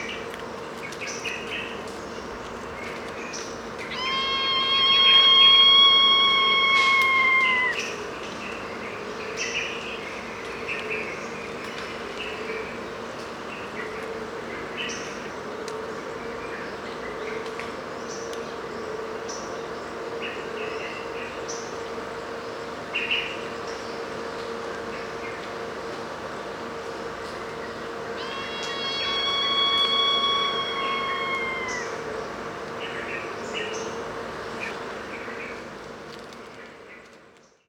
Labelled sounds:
Philippine Megapode (Megapodius cumingii)
- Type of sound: song